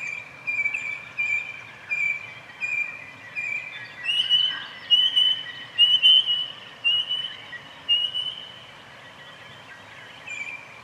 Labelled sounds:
Noisy Miner (Manorina melanocephala)
- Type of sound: dawn song